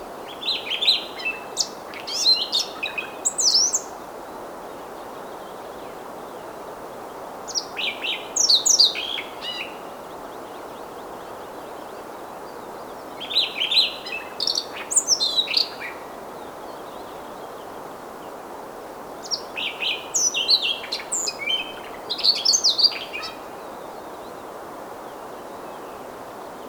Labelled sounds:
Siberian Rubythroat (Calliope calliope)